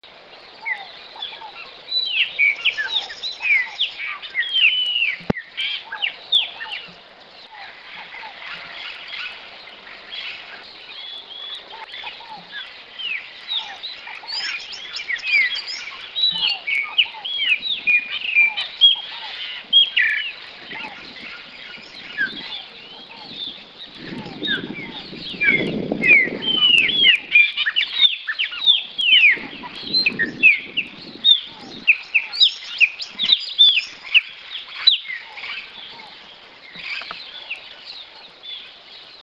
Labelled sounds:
Chopi Blackbird (Gnorimopsar chopi)
- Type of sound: song
- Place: Reserva Natural da Vale - Linhares, Espirito Santo, Brazil
- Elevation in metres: 50
- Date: 2009-01-28 10:00